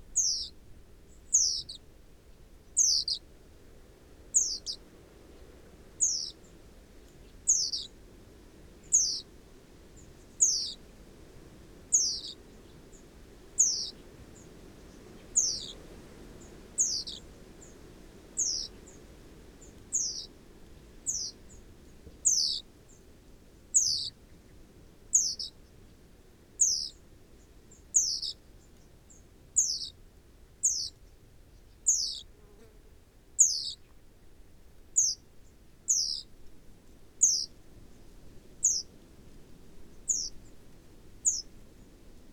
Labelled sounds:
Great Tit (Parus major)
- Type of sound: call